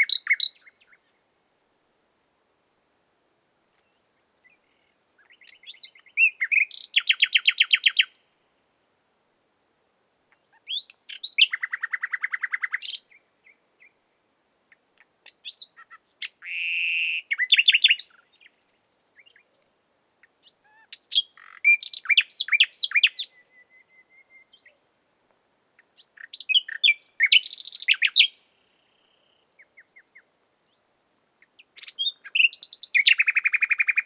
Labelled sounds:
Common Nightingale (Luscinia megarhynchos)
- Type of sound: song